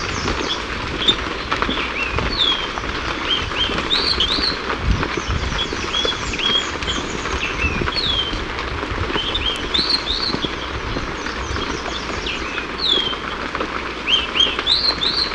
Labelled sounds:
Orange-bellied Euphonia (Euphonia xanthogaster)
- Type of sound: dawn song